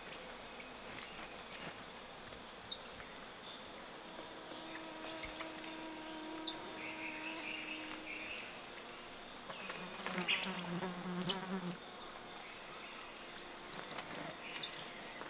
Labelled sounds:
Half-collared Sparrow (Arremon semitorquatus)
- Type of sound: canto